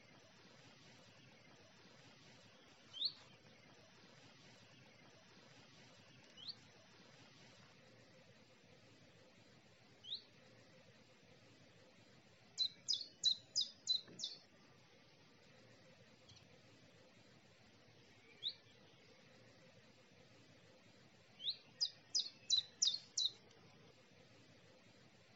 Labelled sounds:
Common Chiffchaff (Phylloscopus collybita)
- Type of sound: call, song
- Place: Liébana (near Camaleño), Cantabria, Cantabria, Spain
- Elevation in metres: 1300
- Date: 2021-05-23 19:30